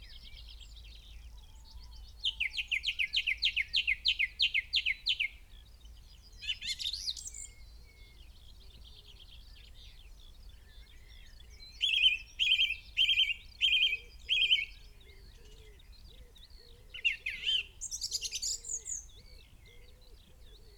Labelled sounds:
Song Thrush (Turdus philomelos)
- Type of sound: song